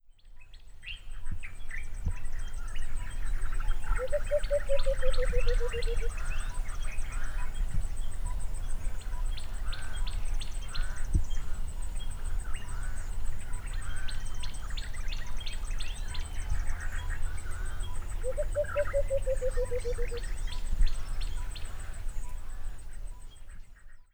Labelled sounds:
Senegal Coucal (Centropus senegalensis)
- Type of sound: call
- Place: New Edubiase, Adansi South, Ashanti Region, Ghana
- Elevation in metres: 150
- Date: 2023-08-12 13:30